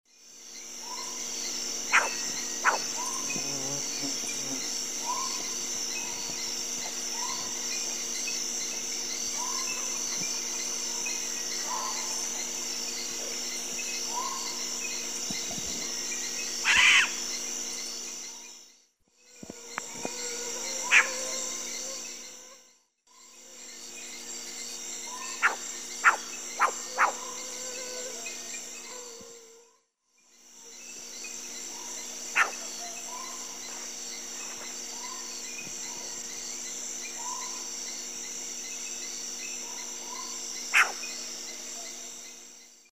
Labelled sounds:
Striped Owl (Asio clamator)
- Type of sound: call
- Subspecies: clamator
- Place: Loreto: 3 km SE of Jeberos, Peru
- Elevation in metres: 165
- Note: Moore et al. 2013: Bird Sounds of Ecuador DVD At dusk near nest